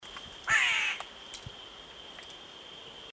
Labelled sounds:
Solitary Cacique (Cacicus solitarius)
- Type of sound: call
- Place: Pantanal Wildlife Center, MT, Brazil
- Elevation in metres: 115
- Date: 2008-09-30 10:30